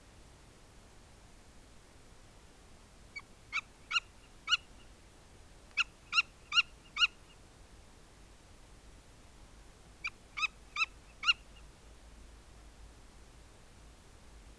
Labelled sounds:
Tawny Owl (Strix aluco)
- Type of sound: alarm call
- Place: Thorncombe Street, Great Britain, Surrey, England, United Kingdom
- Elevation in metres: 110
- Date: 2019-08-01 00:45